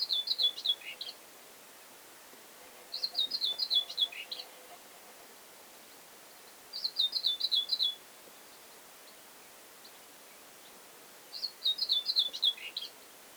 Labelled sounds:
Common Whitethroat (Curruca communis)
- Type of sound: song